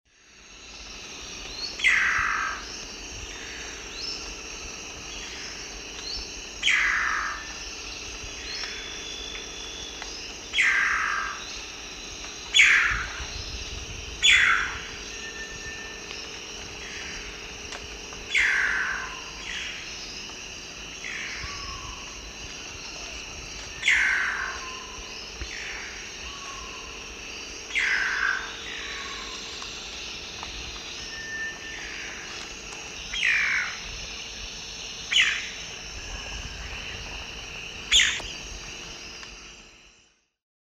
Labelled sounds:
Fulvous Antshrike (Frederickena fulva)
- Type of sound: call, calls
- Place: Orellana: 'Maxus' road km 37 (27 km SSE Pompeya), Ecuador
- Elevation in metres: 275